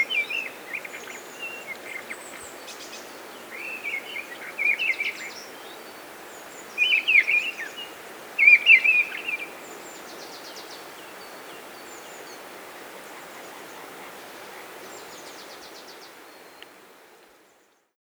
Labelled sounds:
Mistle Thrush (Turdus viscivorus)
- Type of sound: song